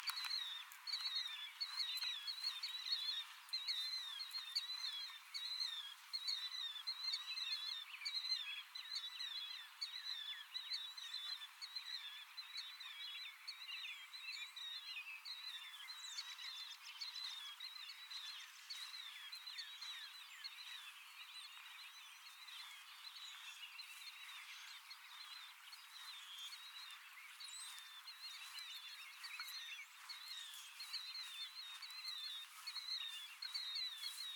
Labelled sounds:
Killdeer (Charadrius vociferus)
- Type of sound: call
- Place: Sandy Hook, Monmouth Co., NJ, United States
- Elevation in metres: 0
- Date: 2022-03-25 08:30
- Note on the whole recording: Two birds circling overhead